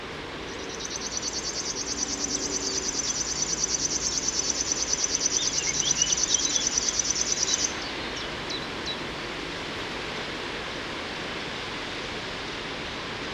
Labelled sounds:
River Warbler (Locustella fluviatilis)
- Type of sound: song
- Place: Almere, Almere, Flevoland, Netherlands
- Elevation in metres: 10
- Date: 2020-05-28 15:45